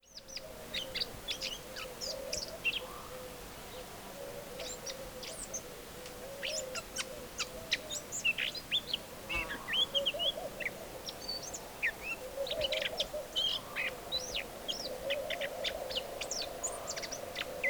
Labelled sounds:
Eurasian Blackcap (Sylvia atricapilla)
- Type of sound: subsong
- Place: Ksar Ghilane Oasis, Douz, Kébili, Tunisia
- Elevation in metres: 220
- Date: 2016-02-15 16:55